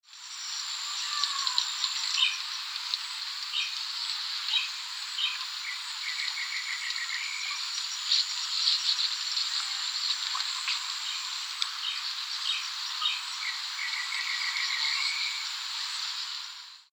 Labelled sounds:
White-winged Swamp Warbler (Bradypterus carpalis)
- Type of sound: song
- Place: Dunga, Kisumu, Kenya
- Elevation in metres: 1100
- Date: 2017-12-02 18:00